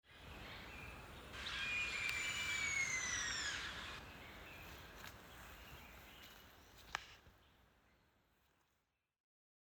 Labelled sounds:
Sharpbill (Oxyruncus cristatus)
- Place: Cachí, Cartago Province, Costa Rica
- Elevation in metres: 1500
- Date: 2023-04-18 09:00